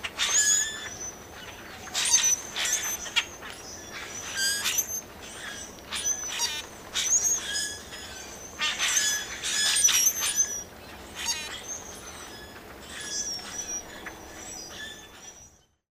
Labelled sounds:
Common Grackle (Quiscalus quiscula)